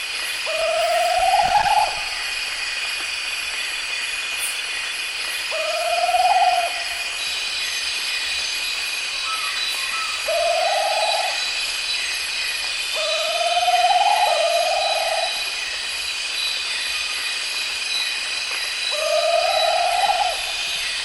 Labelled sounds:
Large Frogmouth (Batrachostomus auritus)
- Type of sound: call, song
- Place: Taman Negara, Sungai Relau, Merapoh, Pahang, Malaysia
- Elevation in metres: 180
- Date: 2013-09-08 05:00
- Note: Two birds in this cut on either side of the trail